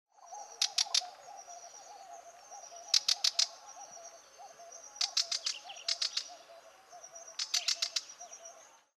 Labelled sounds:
Masked Shrike (Lanius nubicus)
- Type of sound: call
- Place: Gibe gorge area, Ethiopia
- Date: 2015-12-20 8:00